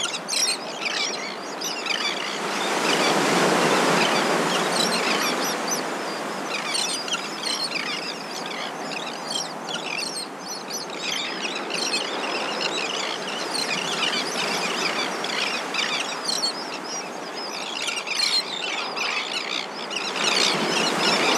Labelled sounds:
Elegant Tern (Thalasseus elegans)
- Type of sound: call